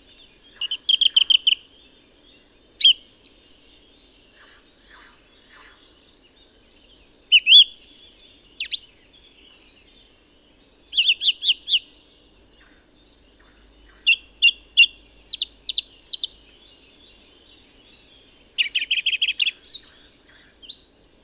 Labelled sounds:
Song Thrush (Turdus philomelos)
- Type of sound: song